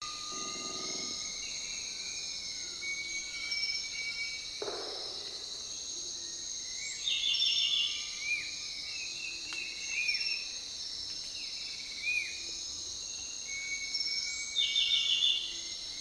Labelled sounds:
Ringed Woodpecker (Celeus torquatus)
- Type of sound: mechanical
- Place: Caquetá, Solano, PNN Chiribiquete, Mesay Alto, Colombia
- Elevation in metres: 350
- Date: 2000-01-01